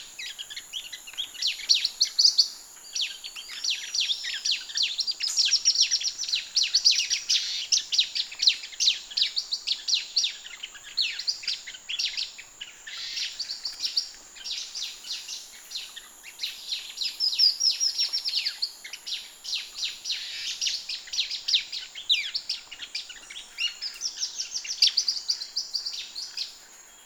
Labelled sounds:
Dot-winged Antwren (Microrhopias quixensis)
- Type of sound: call